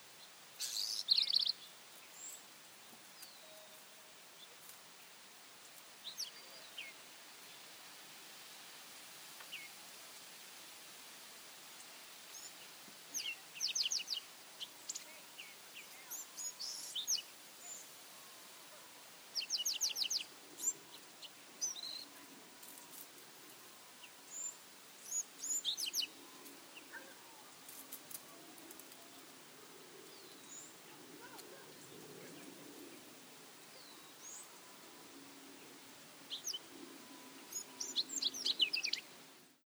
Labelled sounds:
Bewick's Wren (Thryomanes bewickii)